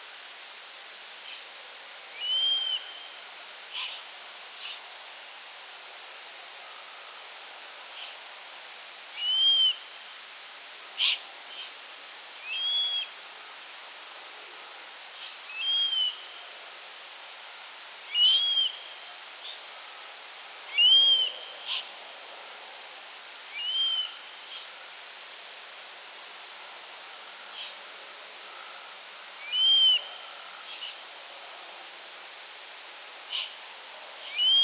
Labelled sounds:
Eurasian Stone-curlew (Burhinus oedicnemus)